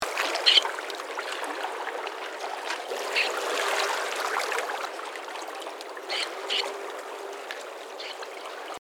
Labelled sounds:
Rock Sandpiper (Calidris ptilocnemis)
- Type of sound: call
- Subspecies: tschuktschorum
- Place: North Jetty, Humboldt Bay, Humboldt Co., California, United States
- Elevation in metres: 0
- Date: 2009-01-15 13:00